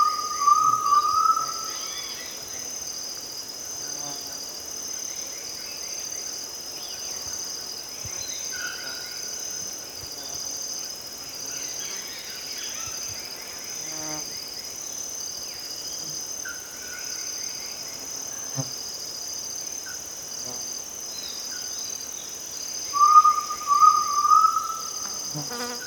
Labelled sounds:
Undulated Tinamou (Crypturellus undulatus)
- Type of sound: song